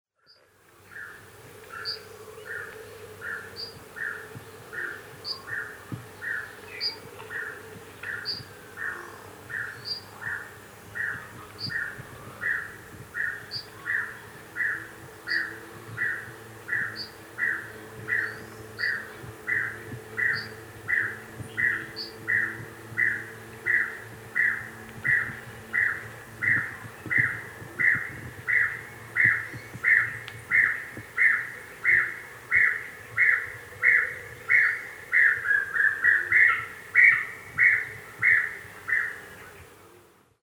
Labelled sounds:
Tawny-breasted Tinamou (Nothocercus julius)
- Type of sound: song
- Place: Loja: Cajanuma, Ecuador
- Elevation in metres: 2635
- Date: 1996-12-29 09:15